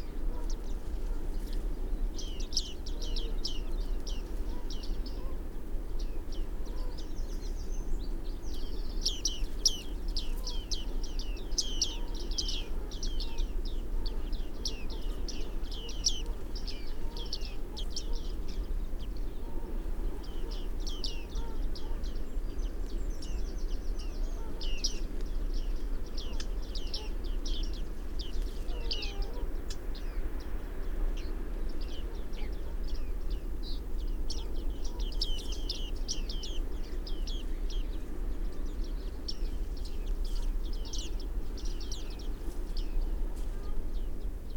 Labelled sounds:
Bearded Reedling (Panurus biarmicus)
- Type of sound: call